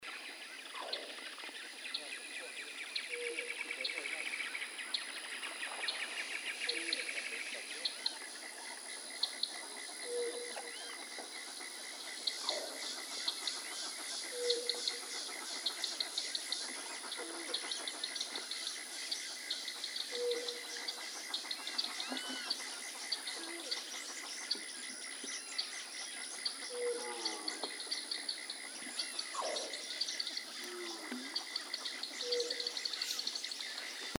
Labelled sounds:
Striated Heron (Butorides striata)
- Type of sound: song
- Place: 10 km S Pocone on Transpantaneira, Mato Grosso, Brazil
- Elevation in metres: 115
- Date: 2011-02-22 18:20
- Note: Natural 'gulp' song (3 examples: 1 sec, 12 sec, 29 sec) from unseen bird perched at edge of flooded blackwater woodland bordering flooded pasture